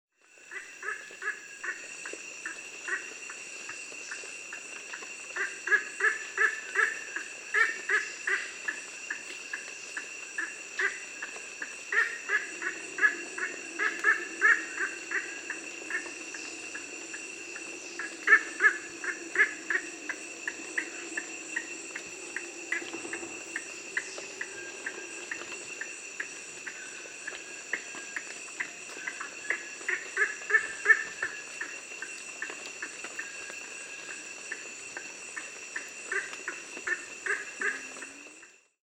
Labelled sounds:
Amazonian Motmot (Momotus momota)